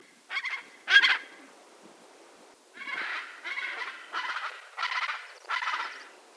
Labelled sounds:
White Eared Pheasant (Crossoptilon crossoptilon)
- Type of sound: call
- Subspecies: dolani
- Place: Qinghai; vicinity of Nanqian Forest, China
- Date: 2005-06-11
- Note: Previously published on AVoCet as AV4173. Certainty: 100%. ID determined by: not specifically indicated; recordist normally sees birds recorded and indicates if any question. GPS: Threatened Birds of Asia. Habitat: on juniper-covered slopes. noise reduction